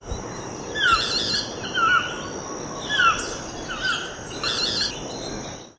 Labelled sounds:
Boat-billed Flycatcher (Megarynchus pitangua)
- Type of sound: song
- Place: Altamira, Barinas, Venezuela
- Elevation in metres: 120